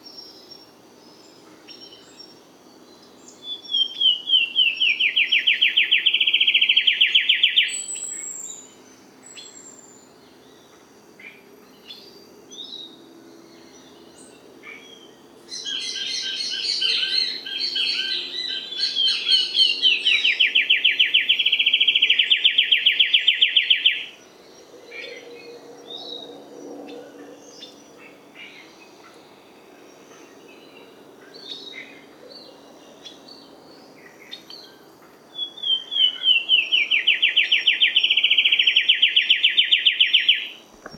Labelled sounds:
Riverbank Warbler (Myiothlypis rivularis)
- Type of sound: song
- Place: Meerzorg, Meerzorg, Commewijne, Suriname
- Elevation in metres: 10
- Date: 2019-03-02 00:00